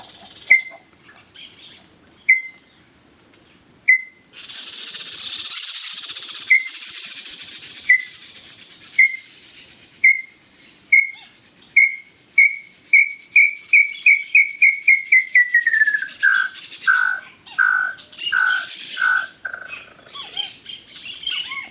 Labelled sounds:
Small-billed Tinamou (Crypturellus parvirostris)
- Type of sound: song
- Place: Reserva do Setor Sítio de Recreio Caraíbas-Goiânia, Goiás, Brazil
- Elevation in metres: 750
- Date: 2022-02-20 8:41